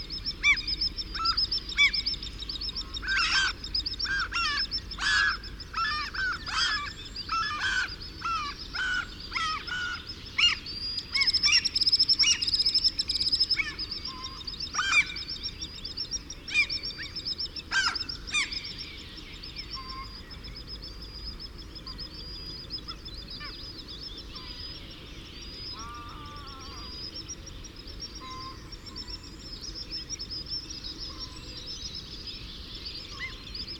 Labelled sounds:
Common Gull (Larus canus)